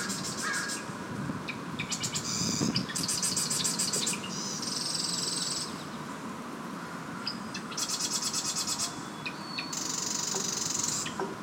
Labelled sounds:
Marsh Wren (Cistothorus palustris)